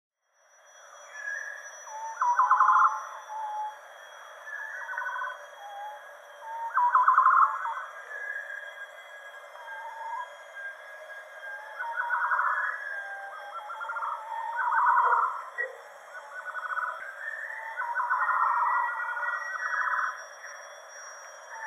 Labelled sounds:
Green Broadbill (Calyptomena viridis)
- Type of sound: song
- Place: Jenut Muda trail. Taman Negara, Pahang, Malaysia
- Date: 2014-06-01 10:00